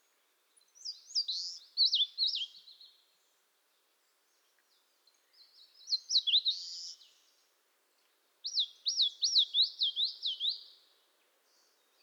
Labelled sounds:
Eastern Crowned Warbler (Phylloscopus coronatus)
- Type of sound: song